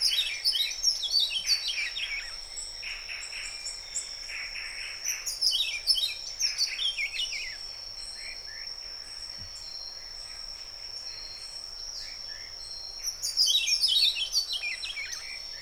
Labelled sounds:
Buff-throated Saltator (Saltator maximus)
- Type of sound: song